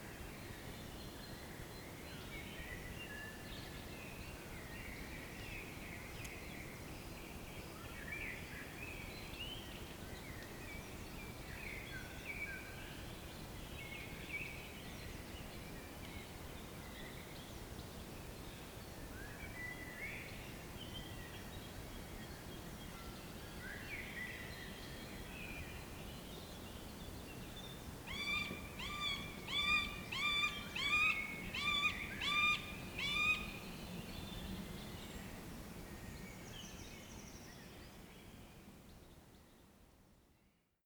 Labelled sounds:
Middle Spotted Woodpecker (Dendrocoptes medius)
- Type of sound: song